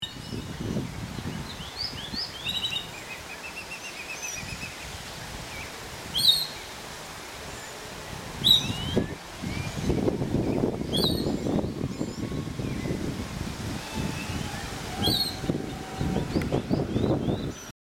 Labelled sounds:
Piratic Flycatcher (Legatus leucophaius)
- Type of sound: song
- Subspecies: variegatus
- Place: Lago de Yojoa, Honduyate Marina, Santa Cruz de Yojoa, Cortés, Honduras
- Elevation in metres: 650
- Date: 2014-06-22 15:30